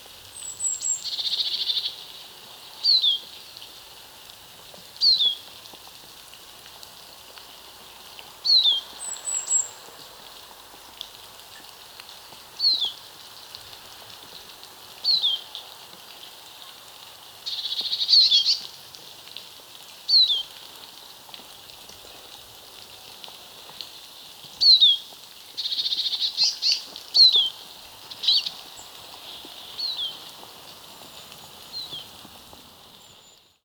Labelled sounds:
Eurasian Siskin (Spinus spinus)
- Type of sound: call